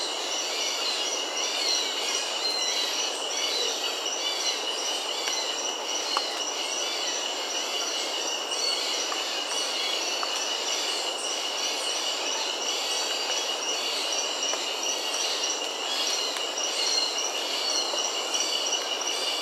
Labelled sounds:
Lilac-tailed Parrotlet (Touit batavicus)